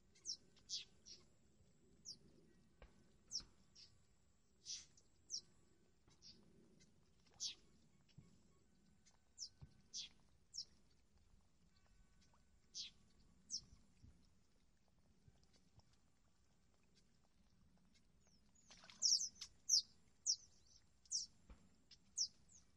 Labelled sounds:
Black-headed Weaver (Ploceus melanocephalus)